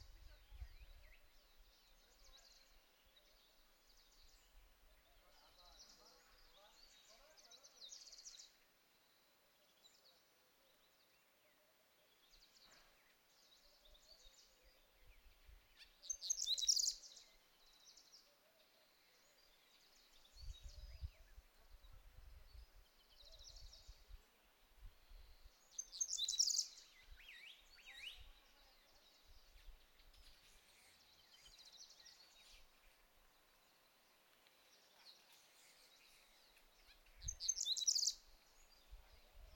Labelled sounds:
Cinnamon-breasted Bunting (Emberiza tahapisi)
- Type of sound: song